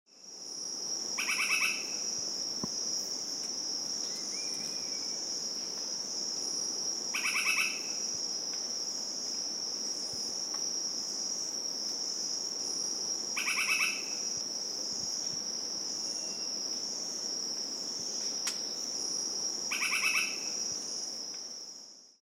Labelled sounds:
White-crowned Tapaculo (Scytalopus atratus)
- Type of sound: song
- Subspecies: atratus
- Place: Gualaquiza, Morona Santiago, Ecuador
- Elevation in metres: 1600
- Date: 2014-04-16 08:30